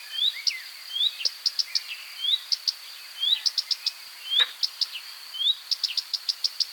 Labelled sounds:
Common Redstart (Phoenicurus phoenicurus)
- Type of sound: alarm call, call
- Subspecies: phoenicurus
- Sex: female
- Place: Biel-Benken, Arlesheim, Basel-Landschaft, Switzerland
- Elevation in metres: 340
- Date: 2019-06-02 11:45